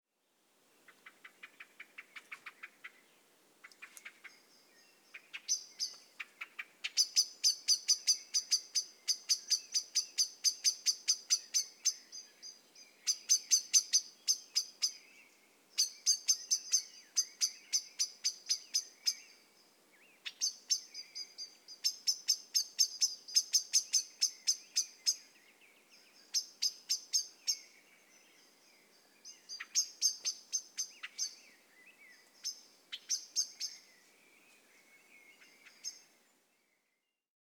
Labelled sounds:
Common Blackbird (Turdus merula)
- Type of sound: call, evening alarm
- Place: Salvezines, Aude, Occitanie, France
- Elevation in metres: 1100
- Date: 2022-02-27 18:15